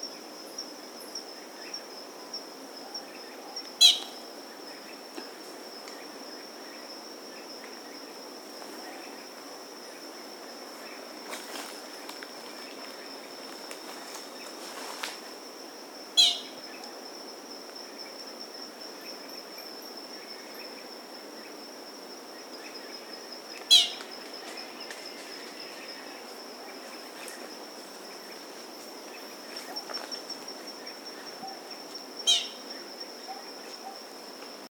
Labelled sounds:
Kinglet Manakin (Machaeropterus regulus)
- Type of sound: call